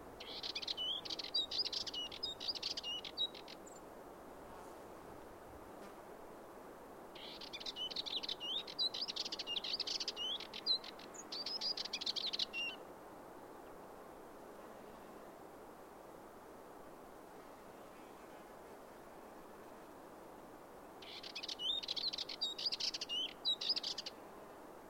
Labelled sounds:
Subalpine Warbler (Sylvia cantillans)
- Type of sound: song